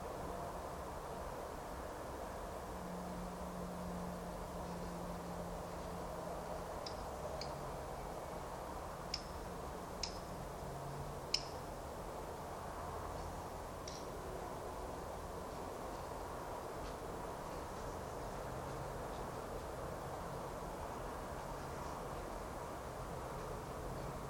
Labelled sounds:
Black Redstart (Phoenicurus ochruros)
- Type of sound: flight call
- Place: Premià de Mar, Spain
- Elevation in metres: 0
- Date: 2020-11-14 06:30